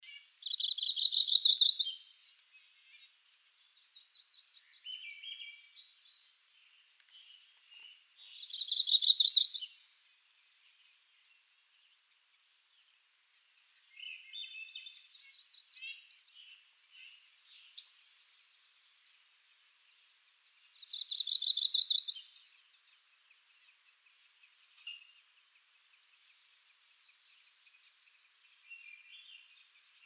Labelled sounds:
Audubon's Warbler (Setophaga auduboni)
- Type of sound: song
- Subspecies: auduboni
- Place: Trout Creek, Wells Gray Provincial Park, British Columbia, Canada
- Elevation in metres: 750
- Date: 2014-06-28 05:50
- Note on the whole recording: Individual No 3 recorded here; looks reasonably pure Audubon's